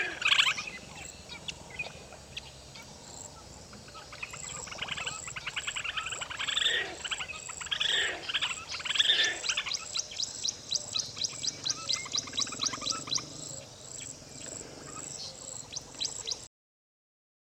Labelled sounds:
Black Crake (Zapornia flavirostra)
- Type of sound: song